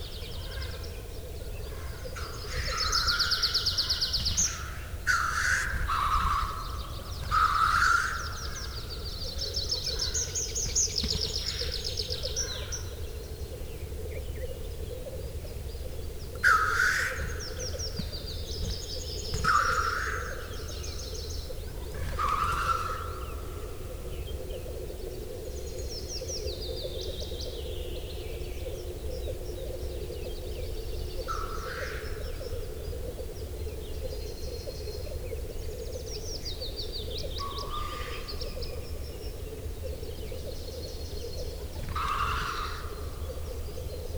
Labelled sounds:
Black Grouse (Lyrurus tetrix)
- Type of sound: song